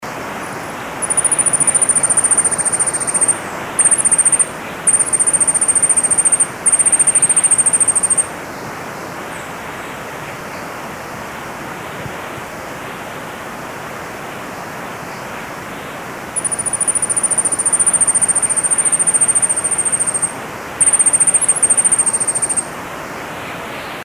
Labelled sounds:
Glittering-bellied Emerald (Chlorostilbon lucidus)
- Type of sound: song
- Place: Usina Zillo Lorenzetti - Quatá, Sao Paulo State, Brazil
- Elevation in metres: 550
- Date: 2006-09-27 07:25
- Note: singing male - Chlorostilbon lucidus